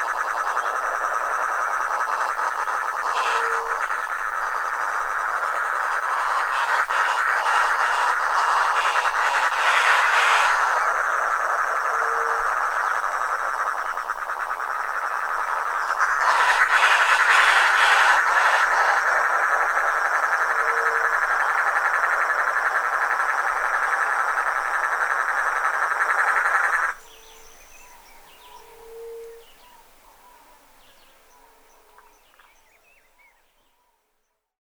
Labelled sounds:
Greater Ani (Crotophaga major)
- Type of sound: canto